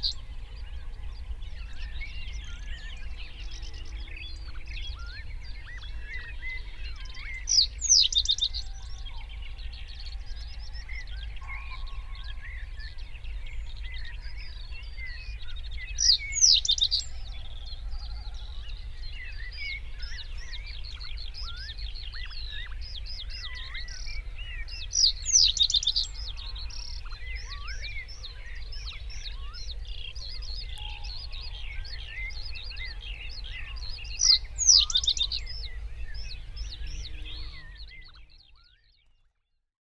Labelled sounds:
Common Reed Bunting (Emberiza schoeniclus)
- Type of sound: song